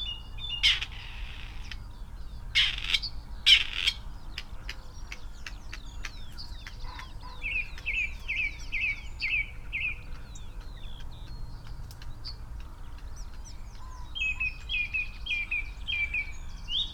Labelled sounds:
Grey Partridge (Perdix perdix)
- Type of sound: call